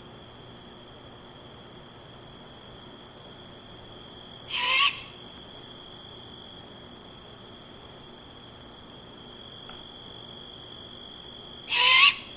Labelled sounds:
Great Horned Owl (Bubo virginianus)
- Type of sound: begging call